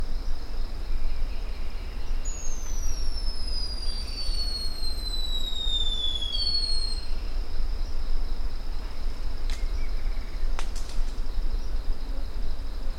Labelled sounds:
Sharpbill (Oxyruncus cristatus)
- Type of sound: song
- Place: Macarani, Bahia, Brazil
- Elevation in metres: 320
- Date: 2016-09-21 12:00